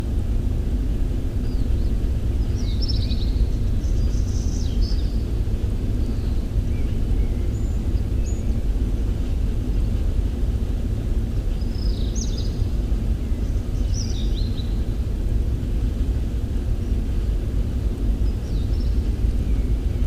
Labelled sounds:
Black Redstart (Phoenicurus ochruros)
- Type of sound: call
- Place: São Nicolau (near Lisboa), Lisbon, Lisboa, Portugal
- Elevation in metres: 10
- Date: 2022-04-26 06:57